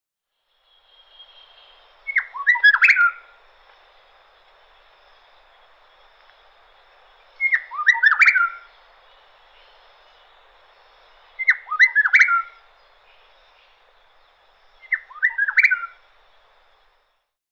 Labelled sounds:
Whiskered Wren (Pheugopedius mystacalis)
- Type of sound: song
- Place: San Isidro area, Barinas, Venezuela
- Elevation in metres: 1400
- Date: 1995-02-27 14:00
- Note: ID certainty 100%. (Archiv. tape 15 side B track 19 seq. A)